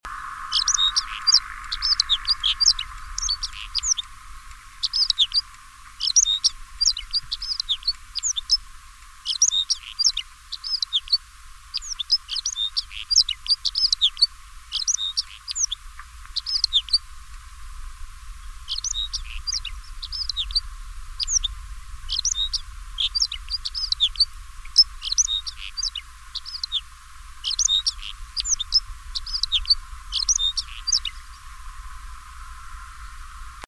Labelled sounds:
White-rumped Snowfinch (Onychostruthus taczanowskii)
- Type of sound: song
- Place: Sichuan; Flower Lake on the edge of the Tibetan Plateau, nr Ruo Er Gai, China
- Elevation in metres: 3400
- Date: 2012-05-29 15:00
- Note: Due to excessive wind noise I had to filter this cut. Different bird to XC110999- XC111002. Recording made near the main road, about 5km from the lake